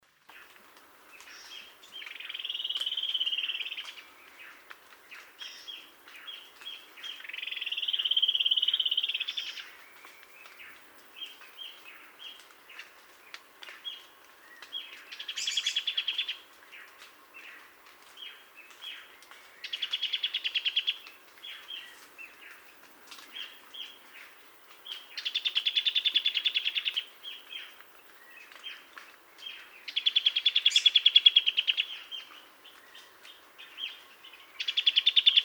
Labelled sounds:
Trilling Gnatwren (Ramphocaenus melanurus)
- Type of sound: song
- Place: Parque do Zizo, Sao Paulo state, Brazil
- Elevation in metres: 700
- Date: 2006-05-05 07:00